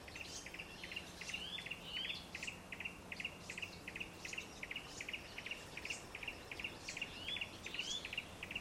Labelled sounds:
Yellow-breasted Apalis (Apalis flavida)
- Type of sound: call, song
- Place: Nairobi, Nairobi, Kenya
- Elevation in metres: 1700
- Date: 2013-01-06 12:00
- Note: Common in Nairobi highland forest